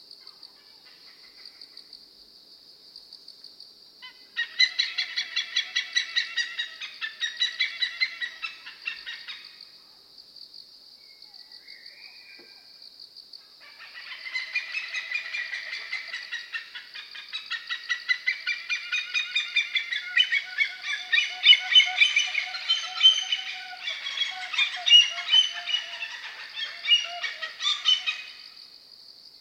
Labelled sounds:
Oriental Pied Hornbill (Anthracoceros albirostris)
- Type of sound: call
- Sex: female, male
- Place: Kalesar, Yamuna Nagar, Haryana, India
- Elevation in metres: 380
- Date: 2019-10-13 09:12
- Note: This was a flock of 9 birds, perching on and flying around within the canopy of tall Sal (Shorea robusta) forest